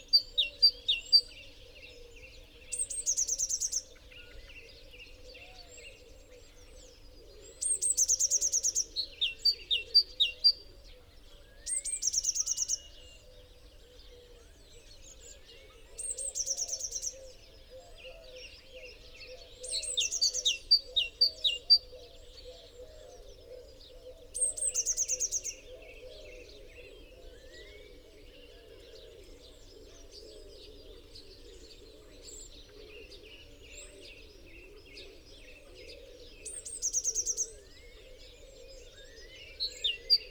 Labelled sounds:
Great Tit (Parus major)
- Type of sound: song